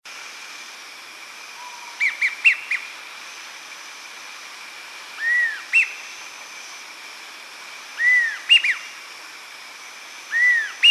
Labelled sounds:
White-rumped Sirystes (Sirystes albocinereus)
- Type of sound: call, subsong
- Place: Parque Estadual Chandless, Santa Rosa do Purus, Acre, Brazil
- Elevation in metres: 265
- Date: 2008-08-04 17:10